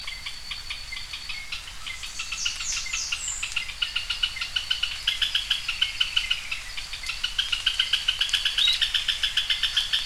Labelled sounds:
Great Xenops (Megaxenops parnaguae)
- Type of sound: song
- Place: Chapada de Araripe, Ceará, Brazil
- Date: 2004-01-29 08:00
- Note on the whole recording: ID certainty 100%. (Archiv. tape 304 side A track 14 seq. A)